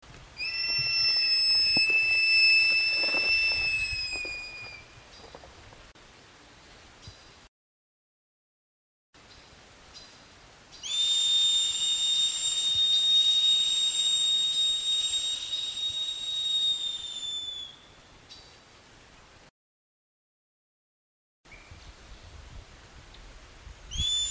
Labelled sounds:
Great Black Hawk (Buteogallus urubitinga)
- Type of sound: call
- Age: juvenile
- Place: Saint-Eugène, Petit Saut lake, French Guiana
- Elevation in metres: 50
- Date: 2004-11-06
- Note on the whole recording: fledging juvenile was perched on forest edge